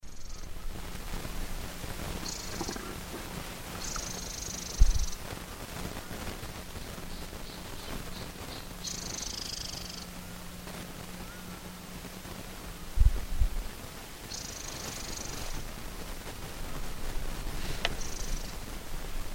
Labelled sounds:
Dusky Sunbird (Cinnyris fuscus)
- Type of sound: call
- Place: Jansenville, Western District, Eastern Cape, South Africa
- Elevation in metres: 550
- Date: 2014-08-01 09:30